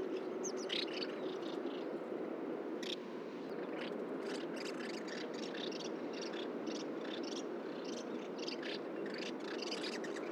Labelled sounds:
Siberian House Martin (Delichon lagopodum)
- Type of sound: call